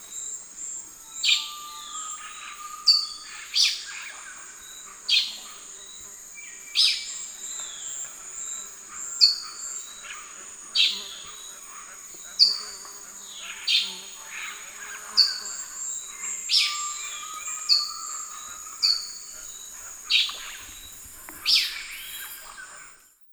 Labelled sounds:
Masked Crimson Tanager (Ramphocelus nigrogularis)
- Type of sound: song